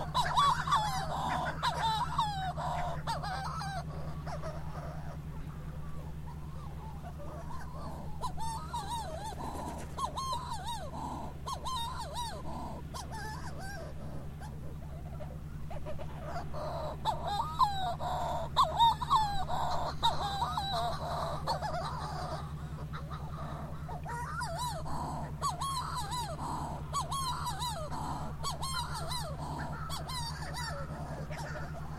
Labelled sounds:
Manx Shearwater (Puffinus puffinus)
- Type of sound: call